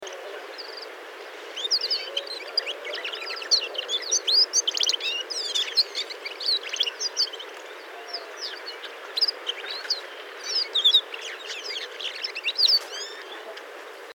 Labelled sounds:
Atlantic Canary (Serinus canaria)
- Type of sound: subsong of a young bird
- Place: Arco de Sao Jorge, Madeira, Portugal
- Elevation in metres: 200
- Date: 2009-08-05 11:00
- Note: Bird seen